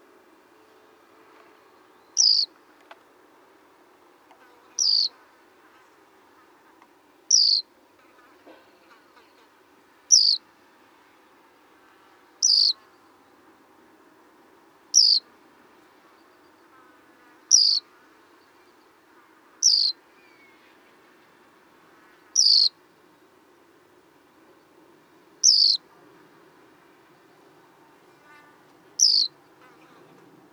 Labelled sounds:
Corn Bunting (Emberiza calandra)
- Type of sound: call